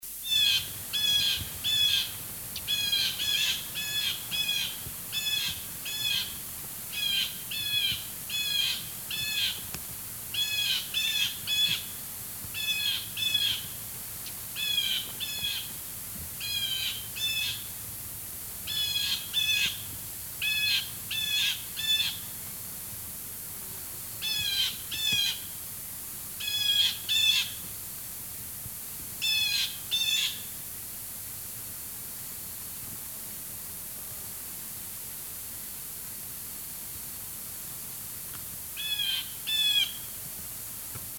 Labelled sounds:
Blue Jay (Cyanocitta cristata)
- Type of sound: call
- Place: New York: Arnot Forest--Irish Hill, 2.6 km E Cayuta, United States
- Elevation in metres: 585
- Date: 2017-09-16 09:40
- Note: small group